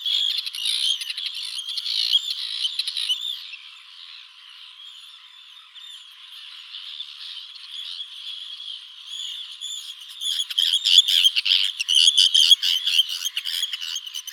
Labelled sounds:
Arctic Tern (Sterna paradisaea)